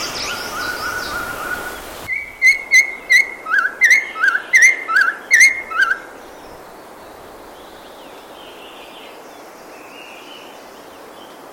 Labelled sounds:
Giant Laughingthrush (Ianthocincla maxima)
- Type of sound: call, song
- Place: Lulang, Xizang, China
- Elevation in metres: 2900
- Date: 2014-07-15 11:30